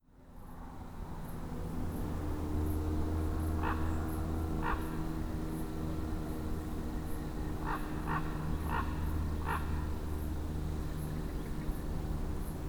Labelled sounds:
Northern Raven (Corvus corax)
- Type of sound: call
- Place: Naturpark Stromberg-Heuchelberg, Baden-Württemberg, Germany
- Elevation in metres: 320
- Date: 2016-09-25
- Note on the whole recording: Sunset, mixed forest